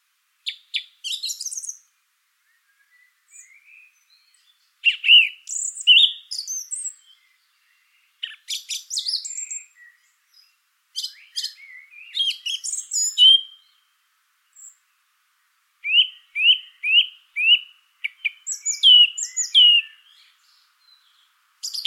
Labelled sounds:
Song Thrush (Turdus philomelos)
- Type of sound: song